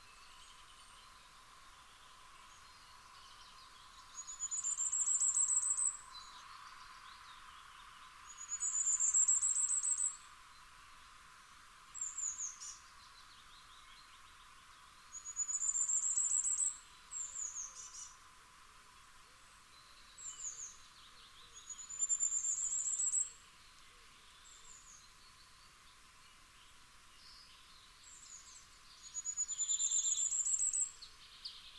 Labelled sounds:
Common Firecrest (Regulus ignicapilla)
- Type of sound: song